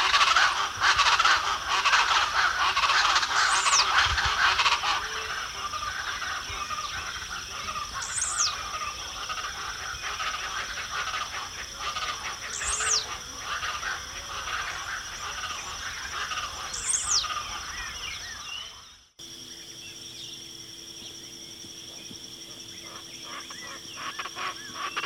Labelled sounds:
Speckled Chachalaca (Ortalis guttata)
- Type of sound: song